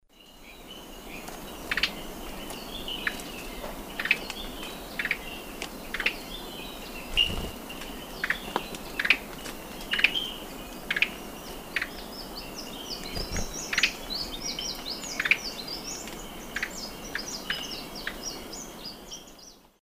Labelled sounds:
Grey-breasted Wood Wren (Henicorhina leucophrys)
- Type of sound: alarm call
- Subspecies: leucophrys
- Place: Esmeraldas: Cayapachupa, Cordillera de Toisán, Cotacachi-Cayapas Ecological Reserve, Ecuador
- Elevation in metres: 2950